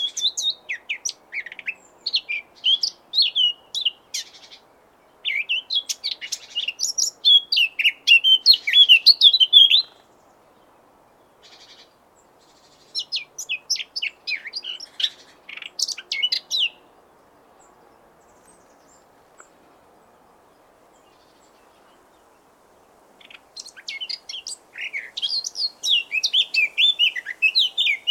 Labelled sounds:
Eurasian Blackcap (Sylvia atricapilla)
- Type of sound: song